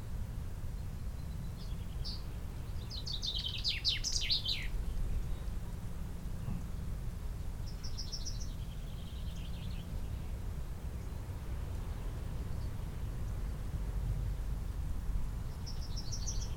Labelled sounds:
Common Chaffinch (Fringilla coelebs)
- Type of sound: song